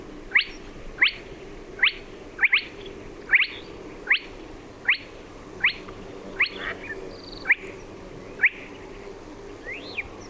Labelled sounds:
Spotted Crake (Porzana porzana)
- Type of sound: song
- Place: Tjele, Viborg Municipality, Central Denmark Region, Denmark
- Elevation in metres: 10
- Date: 2023-07-13 23:00
- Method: in the hand
- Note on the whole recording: Two birds near each other